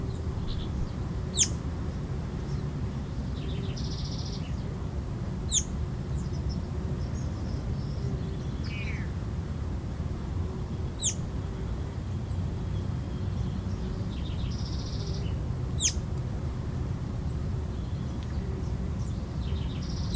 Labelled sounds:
Rufous-bellied Thrush (Turdus rufiventris)
- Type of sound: alarm call
- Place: Victoria, Entre Ríos, Argentina
- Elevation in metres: 10
- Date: 2019-09-29 10:30